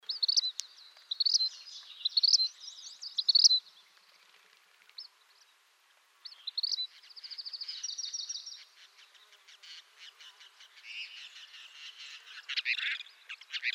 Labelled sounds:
Vermilion Flycatcher (Pyrocephalus obscurus)
- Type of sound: flight song with snaps
- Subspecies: flammeus
- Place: San Bernardino National Wildlife Refuge, Cochise County, Arizona, United States
- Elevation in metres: 1100
- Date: 2015-05-17 08:59
- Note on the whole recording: first flight song a fragment, then Cassin's Kingbird flight song, then a complete Vermilion flight song in long, level, circling flight with butterfly flight, but not completely on mic the whole time; includes several snaps